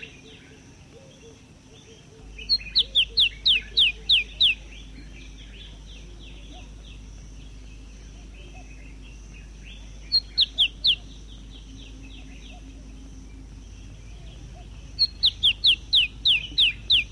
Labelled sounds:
Splendid Sunbird (Cinnyris coccinigastrus)
- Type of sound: song